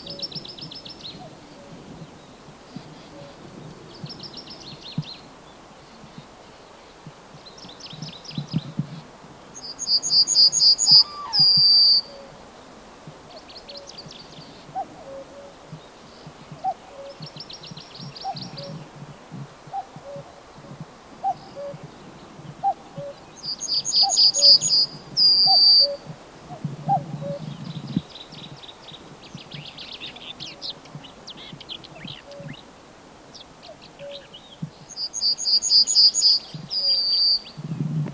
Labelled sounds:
Pine Bunting (Emberiza leucocephalos)
- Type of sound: song